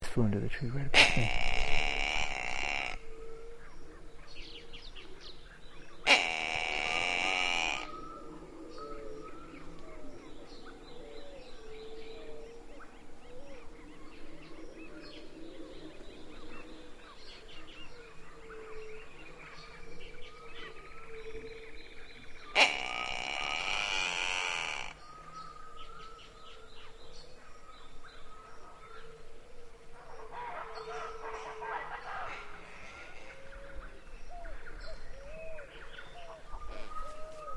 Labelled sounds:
Black-collared Hawk (Busarellus nigricollis)
- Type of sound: call
- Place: Pantanal Wildlife Center, MT, Brazil
- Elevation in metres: 110
- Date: 2011-09-03 05:40
- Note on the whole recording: Bird flew into tree above me while I was recording voice notes. Growls and grunts from one, and then later 2 birds. 2 brief pauses representing about 30 seconds of silence each. Habitat is tropical deciduous woodland